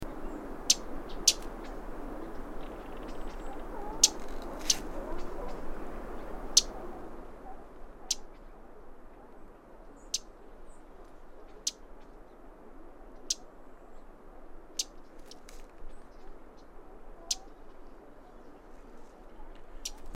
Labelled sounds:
Common Yellowthroat (Geothlypis trichas)
- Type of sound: call
- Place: Rocky Point Bird Observatory, Metchosin, Vancouver Island, BC, Canada
- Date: 2012-09-20 06:45
- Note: female-type plumage Recorded on a Marantz PMD661 recorder using a Sennheiser ME66 microphone